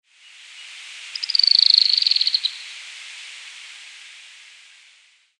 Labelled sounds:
Rusty-vented Canastero (Asthenes dorbignyi)
- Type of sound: song
- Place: Cachi, Salta, Argentina
- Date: 1995-01-05